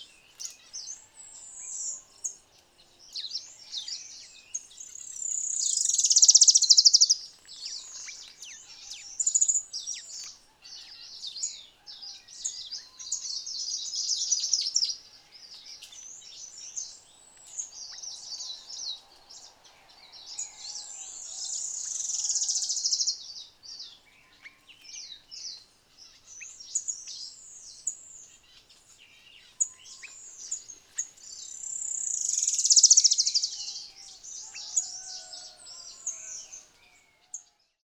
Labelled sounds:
Buff-barred Warbler (Phylloscopus pulcher)
- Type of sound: song